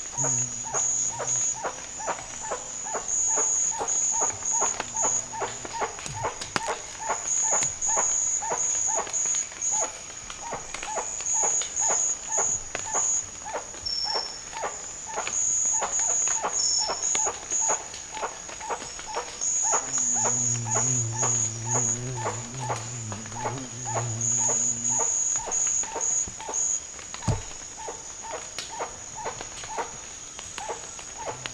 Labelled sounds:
Spix's Guan (Penelope jacquacu)
- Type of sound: call